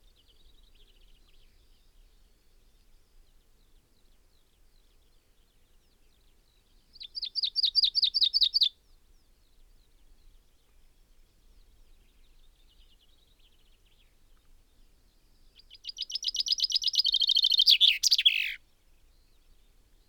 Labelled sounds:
Common Chaffinch (Fringilla coelebs)
- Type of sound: song